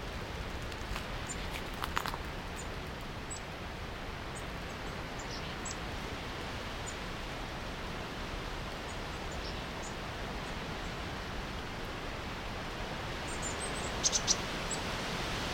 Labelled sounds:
Black-capped Chickadee (Poecile atricapillus)
- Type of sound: call